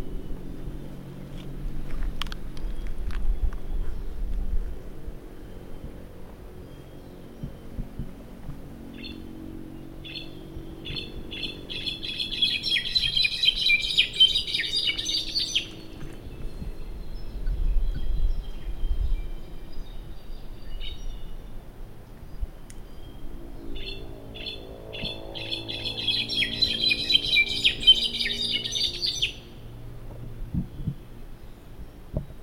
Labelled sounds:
Brown-backed Solitaire (Myadestes occidentalis)
- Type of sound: song